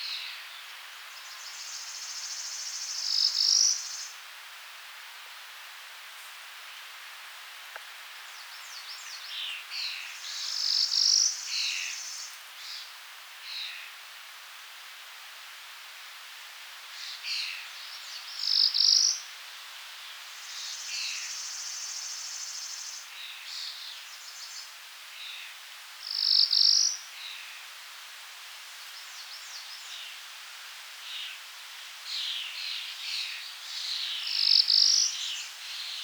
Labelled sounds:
Cerulean Warbler (Setophaga cerulea)
- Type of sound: song